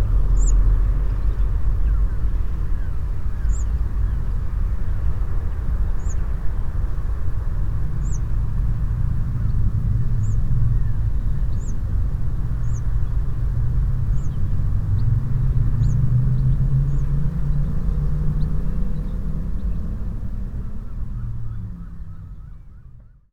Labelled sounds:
Hawfinch (Coccothraustes coccothraustes)
- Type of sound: flight call